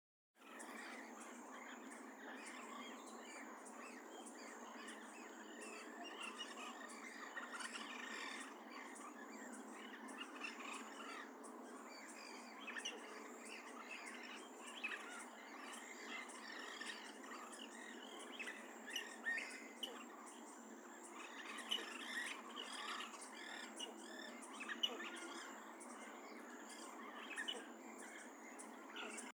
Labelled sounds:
Pink-eared Duck (Malacorhynchus membranaceus)
- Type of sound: call
- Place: Lake Gwelup, City of Stirling, Western Australia, Australia
- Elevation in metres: 10
- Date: 2021-01-12 09:00
- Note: Recording not modified significantly. Large number of birds, more than 70, calling from a muddy bank about 8-12m away from the recordist. Weather warm and sunny, cloud cover <40%